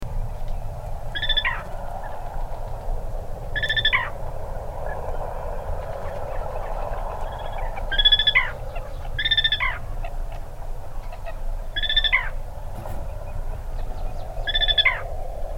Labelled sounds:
Black Rail (Laterallus jamaicensis)
- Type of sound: song
- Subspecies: tuerosi
- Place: SW shore Lago Junin, Junin dept., Peru
- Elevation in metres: 4100
- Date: 2016-08-16 19:00
- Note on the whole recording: Natural, unprovoked recording of unseen bird, approx 3m distance in dense reeds with ~20cm of water. This was my last and best cut, unedited and unamplified. Same individual as XC331511 and XC331512